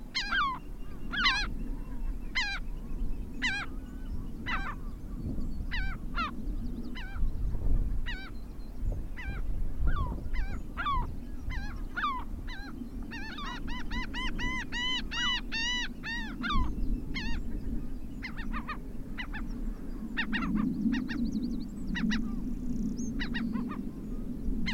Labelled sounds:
Laughing Gull (Leucophaeus atricilla)